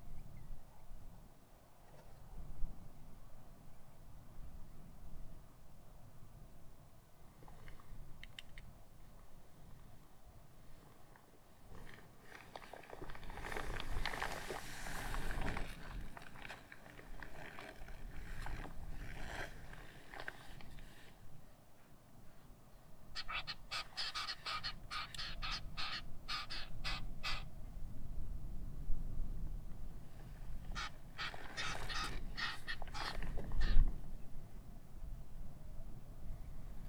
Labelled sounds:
Wilson's Storm Petrel (Oceanites oceanicus)
- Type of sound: song